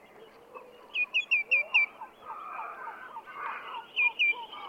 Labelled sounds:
Common Greenshank (Tringa nebularia)
- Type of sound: call
- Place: Baix Ebre (near L'Ampolla), Tarragona, Catalunya, Spain
- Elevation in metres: 0
- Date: 2022-11-21 16:00